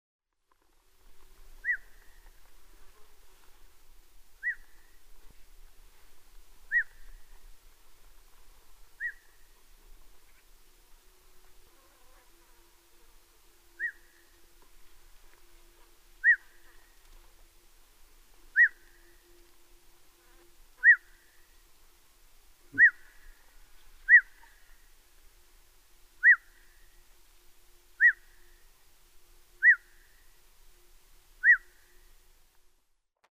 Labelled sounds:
Desert Lark (Ammomanes deserti)
- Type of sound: call
- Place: Thumrait, Dhofar Governorate, Oman
- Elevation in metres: 440
- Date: 2023-01-24 17:00